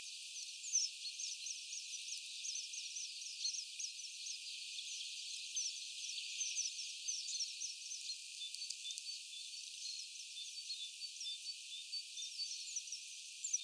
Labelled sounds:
Red Avadavat (Amandava amandava)
- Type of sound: flight call
- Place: Vega de Granada (near Fuente Vaqueros), Granada, Andalucía, Spain
- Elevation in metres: 550
- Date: 2023-01-15 11:30